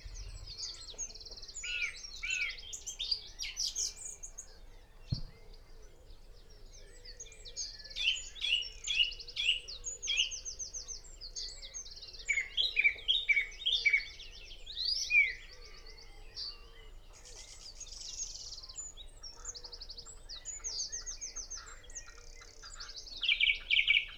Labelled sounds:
Song Thrush (Turdus philomelos)
- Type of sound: song